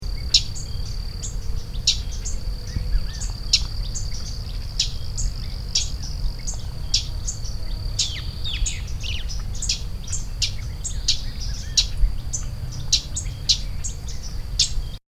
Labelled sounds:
Common Yellowthroat (Geothlypis trichas)
- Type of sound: call
- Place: AM Mexico Santa Maria Xadani, Oaxaca, isthmus
- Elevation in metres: 10
- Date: 2010-12-11 7:30